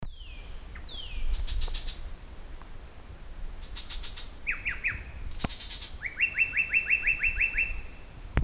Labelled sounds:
Golden Monarch (Carterornis chrysomela)
- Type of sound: song
- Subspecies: melanonotus
- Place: Kota Waisai, Kabupaten Raja Ampat, Papua Barat, Indonesia
- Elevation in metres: 30
- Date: 2018-10-30 11:00